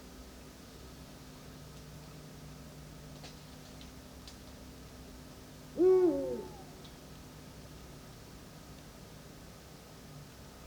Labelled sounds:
Eurasian Eagle-Owl (Bubo bubo)
- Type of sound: song